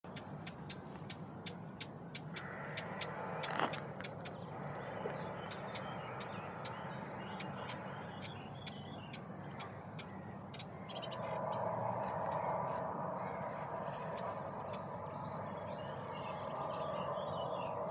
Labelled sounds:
Eurasian Blackcap (Sylvia atricapilla)
- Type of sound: call
- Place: Great Britain (near London), Greater London, England, United Kingdom
- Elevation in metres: 0
- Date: 2021-04-16 09:00